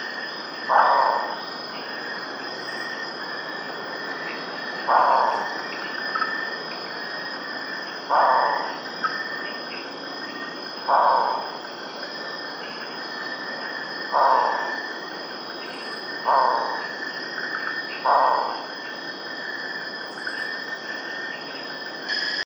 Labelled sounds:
Philippine Frogmouth (Batrachostomus septimus)
- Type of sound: call